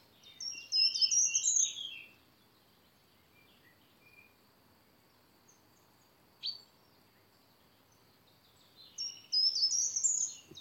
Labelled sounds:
Short-toed Treecreeper (Certhia brachydactyla)
- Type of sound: song
- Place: Saint-Arailles, Gers, Occitanie, France
- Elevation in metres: 170
- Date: 2020-05-05 18:00